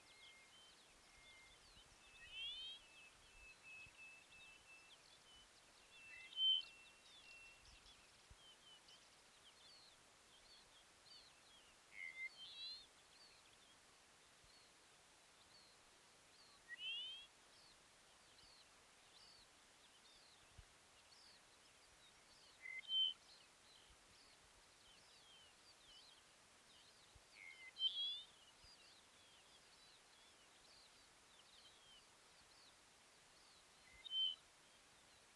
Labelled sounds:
Dupont's Lark (Chersophilus duponti)
- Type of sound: song